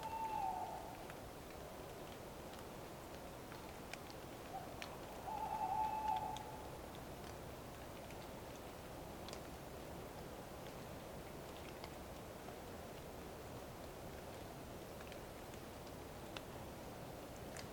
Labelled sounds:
Tawny Owl (Strix aluco)
- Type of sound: song